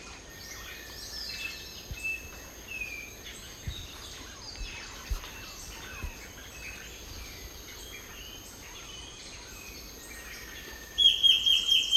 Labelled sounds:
Zeledon's Antbird (Percnostola zeledoni)